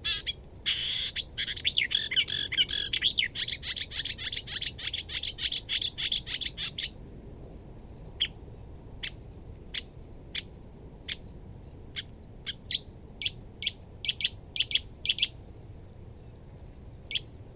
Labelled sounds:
Marsh Warbler (Acrocephalus palustris)
- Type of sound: song